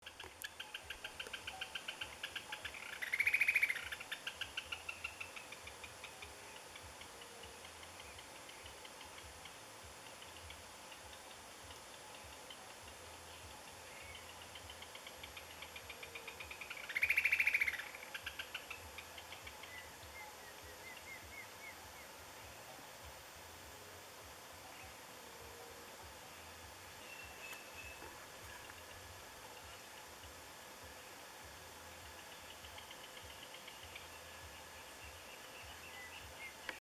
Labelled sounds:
Great Xenops (Megaxenops parnaguae)
- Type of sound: song
- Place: Araripe, Ceara, Brazil
- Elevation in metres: 800
- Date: 2013-10-27 12:30